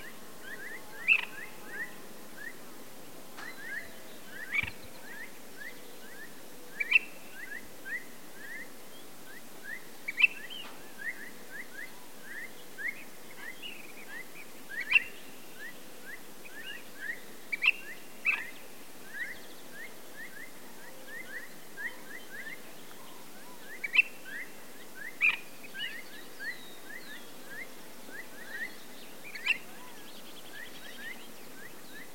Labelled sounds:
Ash-throated Flycatcher (Myiarchus cinerascens)
- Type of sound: call